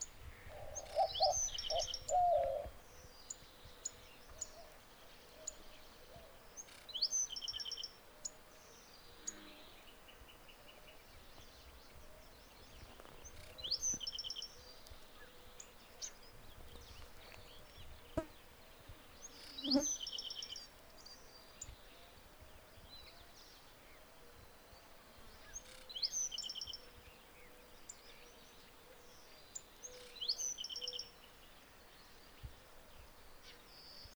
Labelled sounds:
Black-throated Sparrow (Amphispiza bilineata)
- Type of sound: song